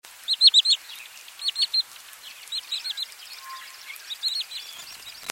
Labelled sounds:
Wood Sandpiper (Tringa glareola)
- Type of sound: flight call
- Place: Mahango Game Park, Namibia
- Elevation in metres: 1000
- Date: 2009-11-20 11:02